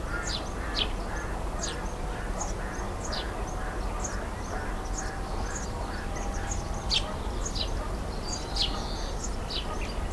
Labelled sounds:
Daurian Starling (Agropsar sturninus)